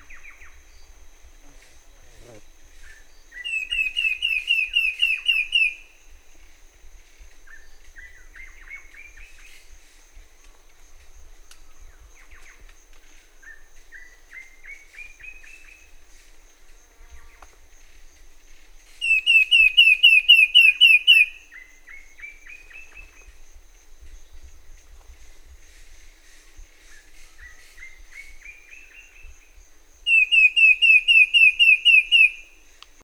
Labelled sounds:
Sooty Antbird (Percnostola fortis)
- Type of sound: song